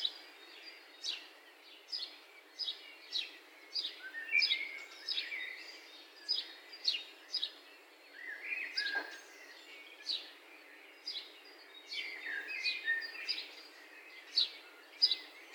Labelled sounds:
House Sparrow (Passer domesticus)